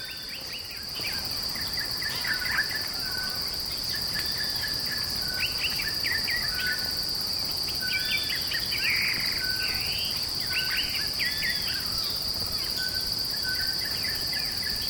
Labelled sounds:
Blue-grey Saltator (Saltator coerulescens)
- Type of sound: call, song
- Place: Pilcomayo, Formosa, Argentina
- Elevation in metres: 80
- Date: 2018-04-18 08:00